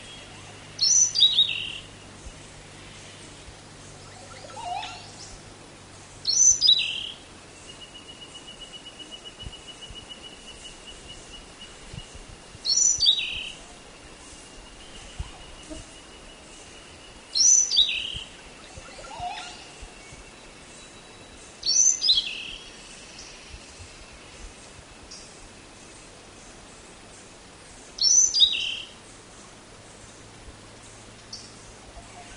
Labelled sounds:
Black-headed Nightingale-Thrush (Catharus mexicanus)
- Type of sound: song
- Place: Reserva El Jaguar, Jinotega, Nicaragua
- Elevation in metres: 1300
- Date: 2014-02-19 17:00
- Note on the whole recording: Montezuma Oropendola and Violet Sabrewing in the background at cloud forest Reserva El Jaguar, Nicaragua